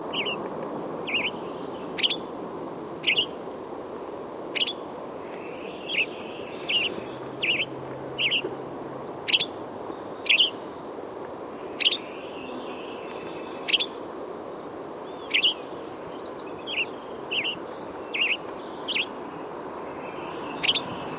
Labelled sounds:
Western Tanager (Piranga ludoviciana)
- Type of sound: call, song
- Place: Buckhorn Campground, San Gabriel Mountains, Los Angeles County, California, United States
- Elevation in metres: 2000
- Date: 2014-06-07 13:17
- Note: Natural vocalizations on a north-facing slope with Jeffrey pine, white fir, incense cedar, sugar pine, and white alder. The bird was perched near the top of a white fir about 15 meters above the ground. Background noise due to wind is also audible. Equipment: Olympus LS-10S with a Telinga 22 inch dish and a Sennheiser ME62 microphone. Modifications to the file: cropped